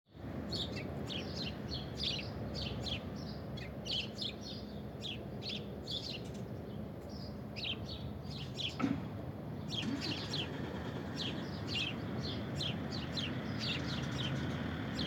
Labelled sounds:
Italian Sparrow (Passer italiae)
- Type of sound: song
- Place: Roma, Città metropolitana di Roma Capitale, Lazio, Italy
- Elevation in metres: 70
- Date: 2024-02-15 11:56